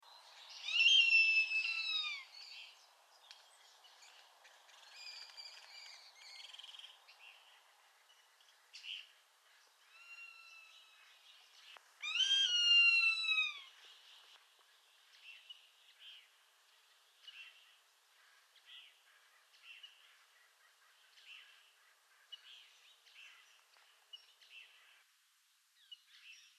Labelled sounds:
Zone-tailed Hawk (Buteo albonotatus)
- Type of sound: call
- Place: CN Wash, Graham County, Arizona, United States
- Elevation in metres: 1500
- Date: 2020-08-03 07:14